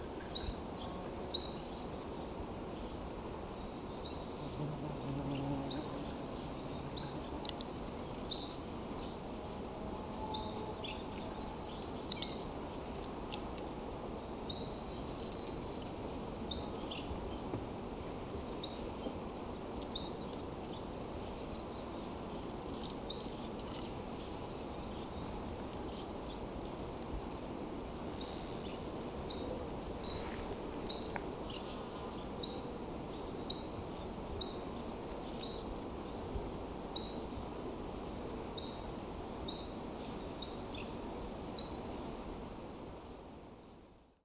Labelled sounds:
Common Chiffchaff (Phylloscopus collybita)
- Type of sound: call